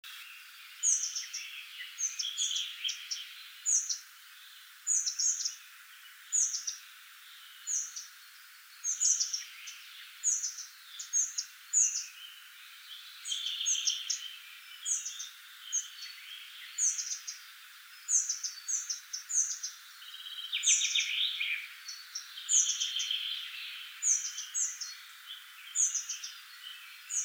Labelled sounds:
Spotted Flycatcher (Muscicapa striata)
- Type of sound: alarm call, begging call, call
- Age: juvenile
- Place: Fischach (near Augsburg), Schwaben, Bayern, Germany
- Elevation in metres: 280
- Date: 2016-06-28 06:30
- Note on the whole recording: in mixed forest --sound was trapped .(hab.2b) -- Spotted Flycatcher: probably....adult coming to feed nestlings ... bird perhaps scared about my recorder!?... Common Chaffinch: rain call & song ...vielen dank an 'katha u. ihren freund max', die meinen recorder vorort brachten!